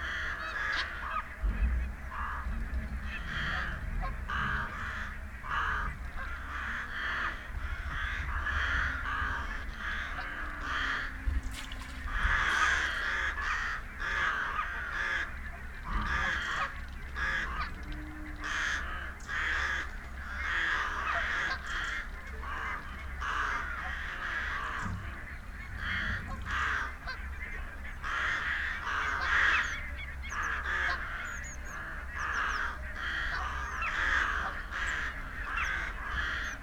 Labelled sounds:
Rook (Corvus frugilegus)